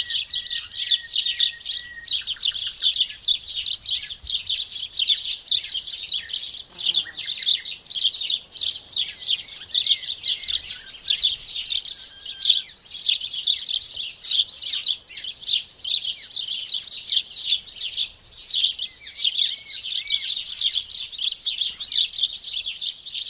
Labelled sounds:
House Sparrow (Passer domesticus)